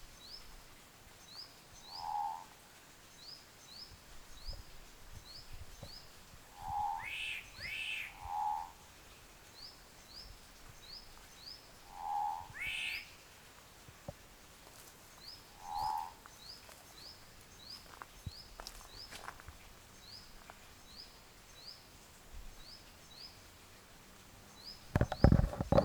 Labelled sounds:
Tropical Boubou (Laniarius major)